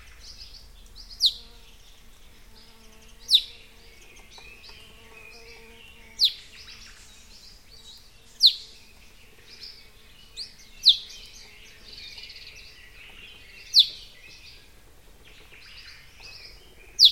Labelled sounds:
Akiapolaau (Hemignathus wilsoni)
- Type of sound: begging call